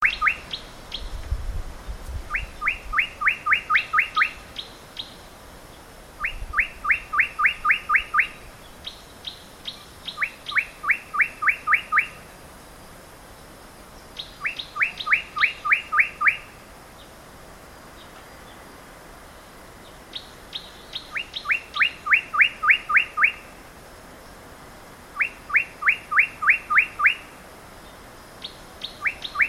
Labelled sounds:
Olive Bushshrike (Chlorophoneus olivaceus)
- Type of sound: call
- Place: Ndlambe Local Municipality (near Bathurst), Western District, Eastern Cape, South Africa
- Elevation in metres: 200
- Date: 2020-12-01 11:30